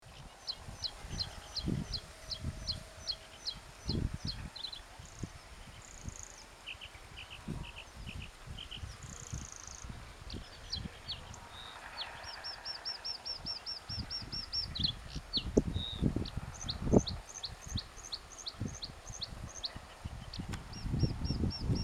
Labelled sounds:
Bluethroat (Luscinia svecica)
- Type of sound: imitation, song, mimicry/imitation
- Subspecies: cyanecula
- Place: Toky, Pidvolochys'kyi district, Ternopil's'ka oblast, Ukraine
- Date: 2018-04-22 19:07